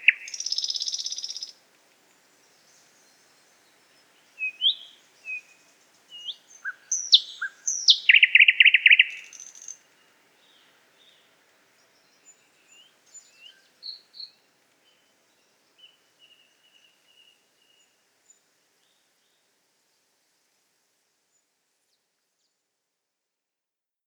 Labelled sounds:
Thrush Nightingale (Luscinia luscinia)
- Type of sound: song